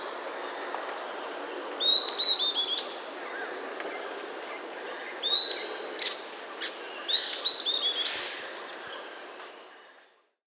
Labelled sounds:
Brown-capped Tyrannulet (Ornithion brunneicapillus)
- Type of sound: song
- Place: Achiote Road, Colón Province, Panama
- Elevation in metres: 30
- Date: 2019-01-27 06:30